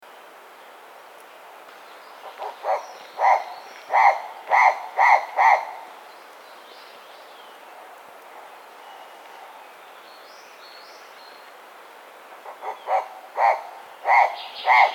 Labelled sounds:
Hartlaub's Turaco (Tauraco hartlaubi)
- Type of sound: song
- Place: Magamba Forest, Mazumbai Forest Reserve, Tanga, Tanzania
- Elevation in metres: 1700
- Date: 2017-10-22 17:59
- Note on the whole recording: Same bird as XC429855